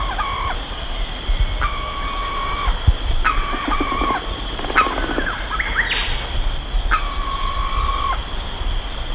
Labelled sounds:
Band-tailed Guan (Penelope argyrotis)
- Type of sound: call
- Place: La Azulita road, Merida, Venezuela
- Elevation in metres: 1200
- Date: 1995-02-27 06:00
- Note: ID certainty 100%. (Archiv. tape 15 side B track 10 seq. A)